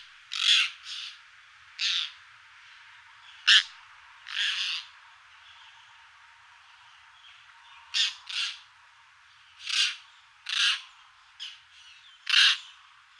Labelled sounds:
Roseate Tern (Sterna dougallii)
- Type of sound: flight call